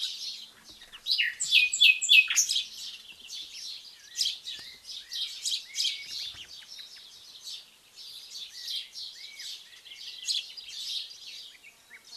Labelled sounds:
House Sparrow (Passer domesticus)